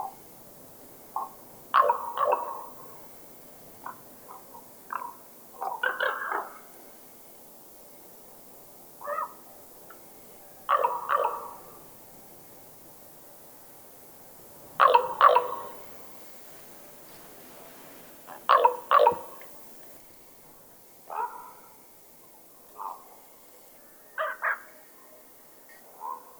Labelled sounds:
Northern Raven (Corvus corax)